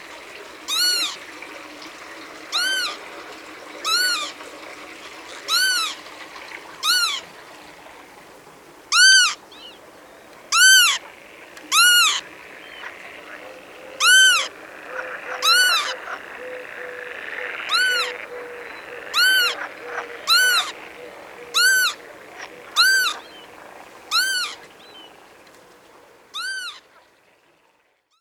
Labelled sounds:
Northern Lapwing (Vanellus vanellus)
- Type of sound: call